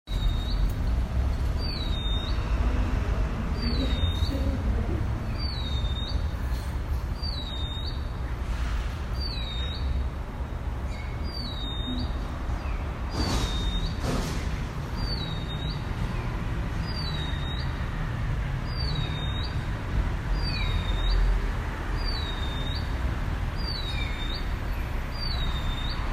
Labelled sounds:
Band-winged Nightjar (Systellura longirostris)
- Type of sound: song
- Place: Blumenau, Blumenau, Santa Catarina, Brazil
- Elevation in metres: 10
- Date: 2022-08-15 06:00
- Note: Registered in downtown Blumenau, at 06:15 in the morning. It was possible to hear the species singing up to 800 meters away between the buildings. Possibly there were other individuals